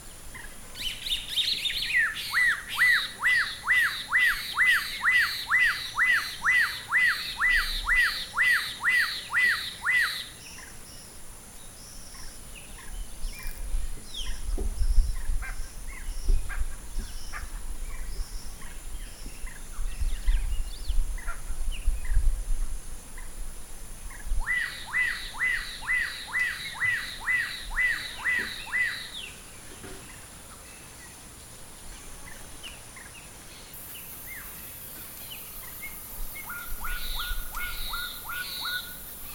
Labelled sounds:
Black-capped Donacobius (Donacobius atricapilla)
- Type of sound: call, song
- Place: Estreito, Maranhão Fazenda Monte pio, Brazil
- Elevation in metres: 240
- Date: 2023-07-08 14:22